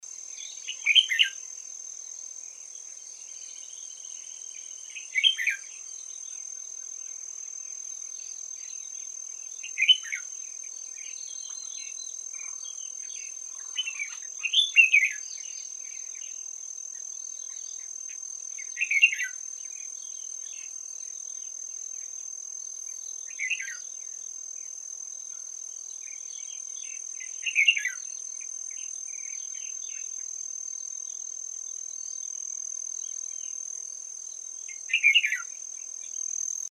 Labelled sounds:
Red-whiskered Bulbul (Pycnonotus jocosus)
- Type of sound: song
- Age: adult
- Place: Maipo, Hong Kong, China
- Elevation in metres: 0
- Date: 2017-06-24 05:34